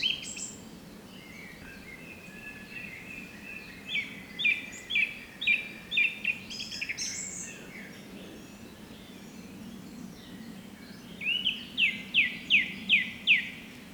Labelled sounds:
Song Thrush (Turdus philomelos)
- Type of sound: song